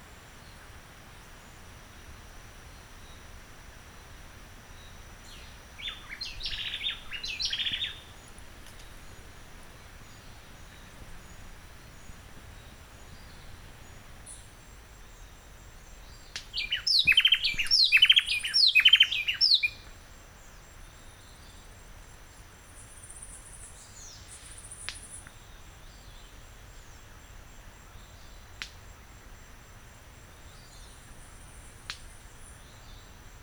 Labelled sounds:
Bay Wren (Cantorchilus nigricapillus)